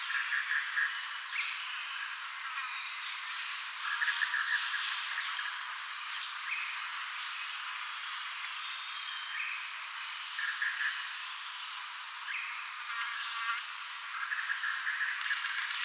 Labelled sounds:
Little Greenbul (Eurillas virens)
- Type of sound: call, song
- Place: Vikongwa camp and general area, Ndundulu, Udzungwa Mts, Tanzania
- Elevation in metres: 1385
- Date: 2018-11-02 09:06